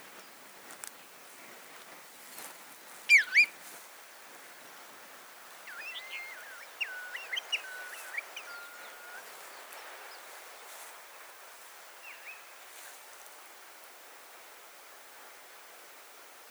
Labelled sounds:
Bristle-thighed Curlew (Numenius tahitiensis)